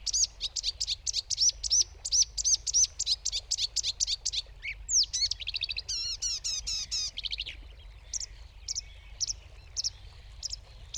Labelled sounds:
Marsh Warbler (Acrocephalus palustris)
- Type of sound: song